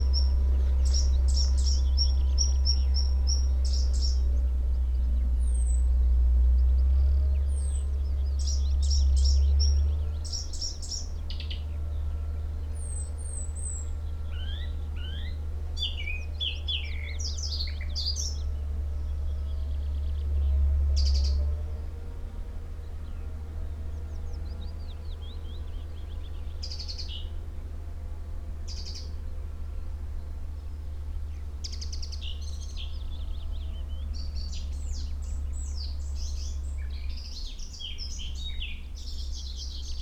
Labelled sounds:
Eurasian Blackcap (Sylvia atricapilla)
- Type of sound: song
- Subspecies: atricapilla
- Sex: male
- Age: adult
- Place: Ryedale District (near West Heslerton), North Yorkshire, England, United Kingdom
- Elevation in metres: 130
- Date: 2021-06-16 07:45
- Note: Blackcap song ... xlr SASS on tripod to Zoom H5 ... not edited ... background noise ... crop spraying in background